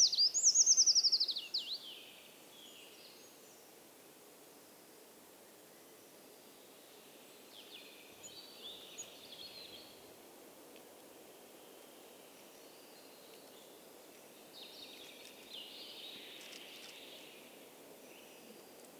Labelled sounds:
Eurasian Treecreeper (Certhia familiaris)
- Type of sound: song